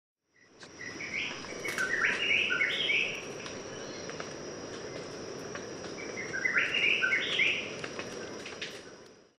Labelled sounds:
Fiji Whistler (Pachycephala vitiensis)
- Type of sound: song
- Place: Vidawa Rainforest Hike, Vidawa, Taveuni, Fiji
- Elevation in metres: 600
- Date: 2012-06-18 08:36